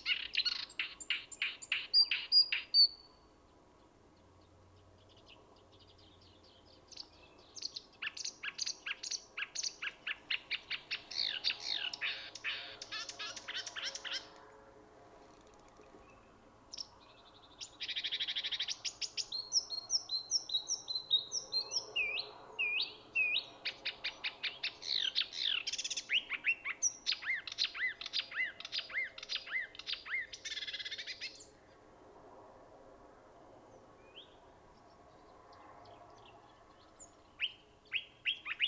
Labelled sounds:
Marsh Warbler (Acrocephalus palustris)
- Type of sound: song